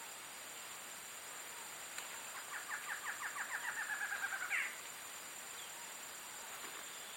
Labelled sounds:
Barred Antshrike (Thamnophilus doliatus)
- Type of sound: song
- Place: Goiatins, Tocantins, Brazil
- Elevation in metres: 220